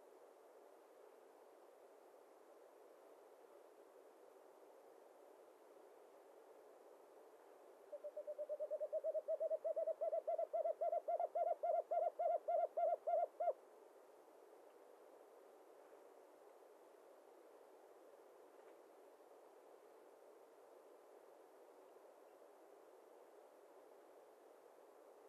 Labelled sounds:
White-throated Screech Owl (Megascops albogularis)
- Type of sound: song